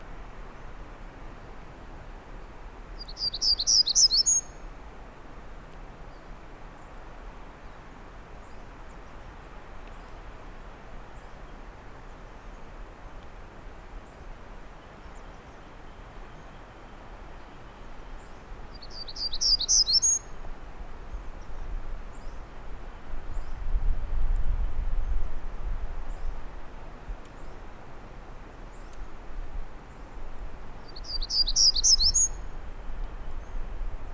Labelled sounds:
Black-throated Grey Warbler (Setophaga nigrescens)
- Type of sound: song
- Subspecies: nigrescens
- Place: Lily Gulch, Marin County, California, United States
- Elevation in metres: 220
- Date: 2017-05-06 08:00